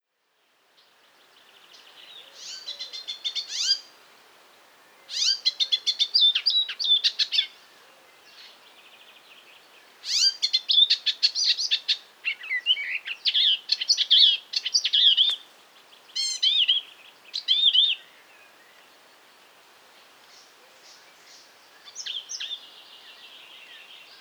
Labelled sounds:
Icterine Warbler (Hippolais icterina)
- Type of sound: song
- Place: Rõude, Lääne-Nigula Parish, Lääne maakond, Estonia
- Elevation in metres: 10
- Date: 2021-06-03 18:30